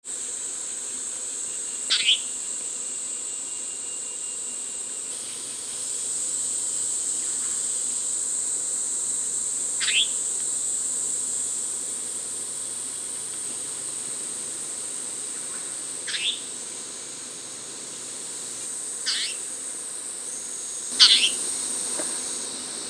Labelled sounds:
Pied Monarch (Arses kaupi)
- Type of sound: call
- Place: Julatten, Atherton Tableland Qld, Australia
- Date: 2011-12-23 15:14